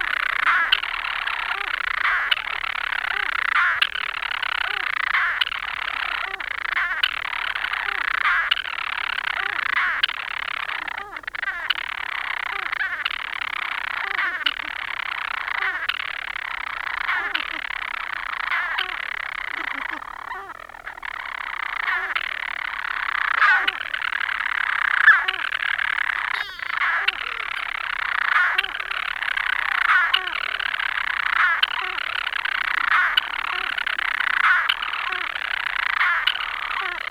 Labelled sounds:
European Storm Petrel (Hydrobates pelagicus)